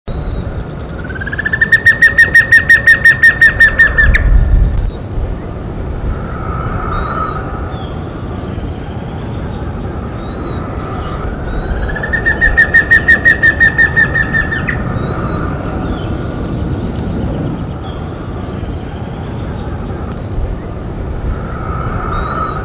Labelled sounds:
Giant Antshrike (Batara cinerea)
- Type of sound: song
- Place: Serra da Cantareira State Park. São Paulo, Brazil
- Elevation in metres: 900
- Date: 1997-08-22